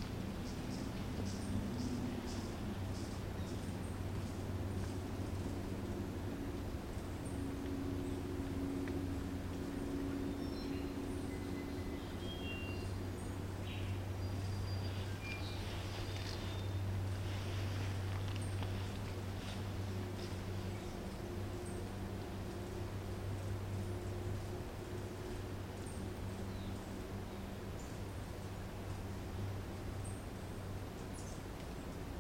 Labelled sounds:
Green-breasted Mountaingem (Lampornis sybillae)
- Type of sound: song